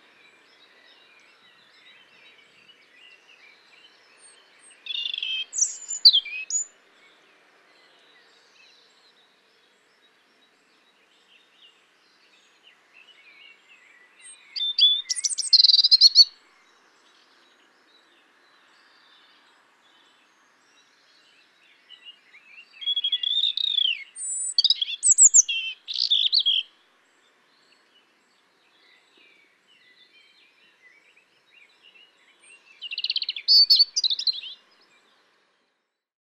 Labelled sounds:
European Robin (Erithacus rubecula)
- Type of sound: song